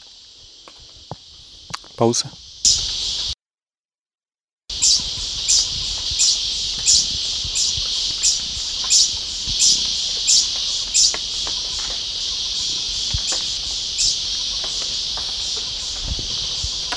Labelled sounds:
Long-billed Hermit (Phaethornis longirostris)
- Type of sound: song